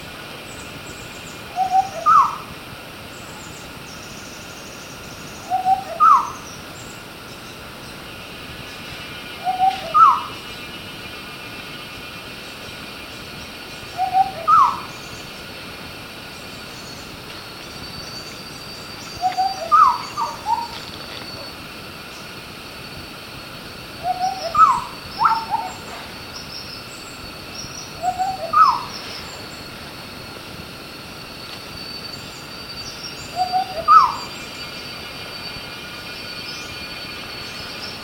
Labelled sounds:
Large Scimitar Babbler (Erythrogenys hypoleucos)
- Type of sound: song
- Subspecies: wrayi
- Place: Peninsular Malaysia (near Tanah Rata), Pahang, Malaysia
- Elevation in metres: 1700
- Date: 1984-07-29 11:30
- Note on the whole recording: Two birds close to ground. In dense rattan on forest slope below summit of Gunung Beremban